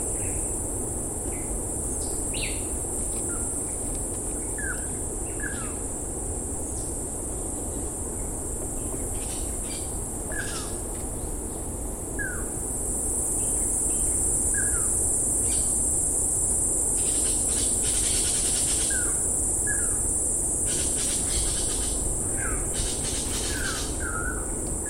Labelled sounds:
Lance-tailed Manakin (Chiroxiphia lanceolata)
- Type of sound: song